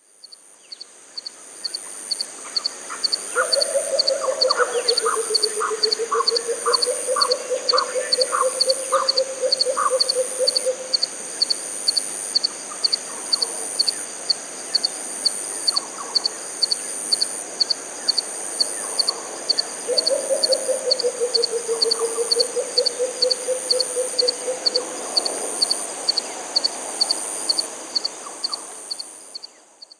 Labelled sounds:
Pheasant Coucal (Centropus phasianinus)
- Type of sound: song
- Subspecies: phasianinus
- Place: Daintree National Park (near Noah), Queensland, Australia
- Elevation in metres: 120
- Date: 2013-11-03 08:00